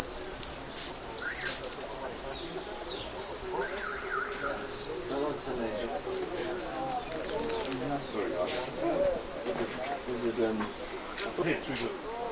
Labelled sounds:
White-bellied Hummingbird (Elliotomyia chionogaster)
- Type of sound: song
- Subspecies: chionogaster
- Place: Museo Mallqui, Leymebamba District, Chachapoyas, San Martin, Peru
- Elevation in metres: 2200
- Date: 2014-05-17 10:30
- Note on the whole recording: Lekking next to one of the feeders